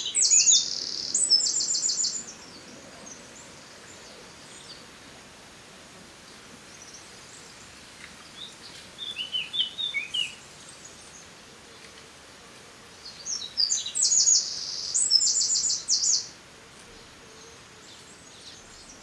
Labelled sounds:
Eurasian Wren (Troglodytes troglodytes)
- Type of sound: song